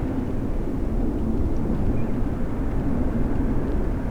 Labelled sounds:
Little Bittern (Ixobrychus minutus)
- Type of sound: nocturnal flight call
- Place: Fléron, Liège, Wallonie, Belgium
- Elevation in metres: 200
- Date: 2024-04-09 00:04